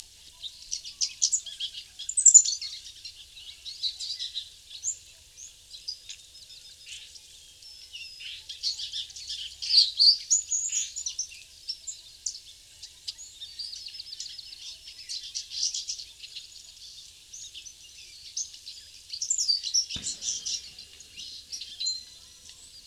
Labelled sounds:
Song Sparrow (Melospiza melodia)
- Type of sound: song
- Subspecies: mexicana
- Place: Ciénegas del Lerma, México, Mexico
- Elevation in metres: 2600
- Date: 2017-08-31 19:00
- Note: wildtronics mono amplified Tascam DR05 audacity amplified and aufilter weird vocalization, may be a young bird trying to create its personal song